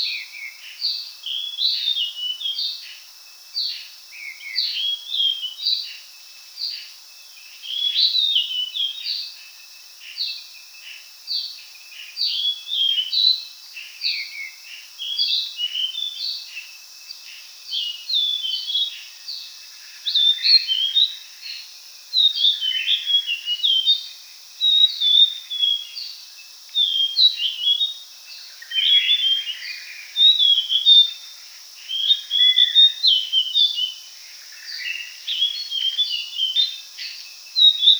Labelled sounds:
Forest Robin (Stiphrornis erythrothorax)
- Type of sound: song